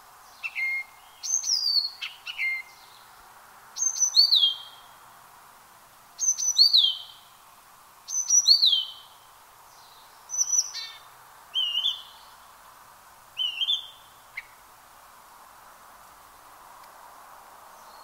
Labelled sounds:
Blyth's Reed Warbler (Acrocephalus dumetorum)